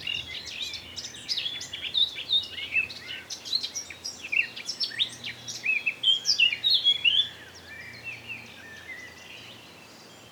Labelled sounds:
Eurasian Blackcap (Sylvia atricapilla)
- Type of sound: song